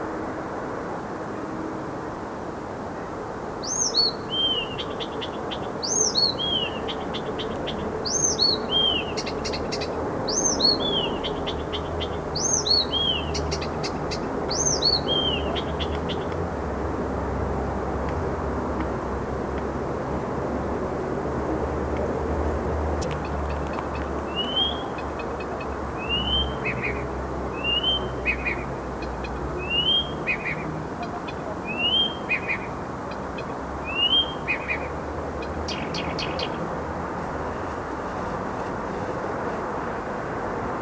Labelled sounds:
Blyth's Reed Warbler (Acrocephalus dumetorum)
- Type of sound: song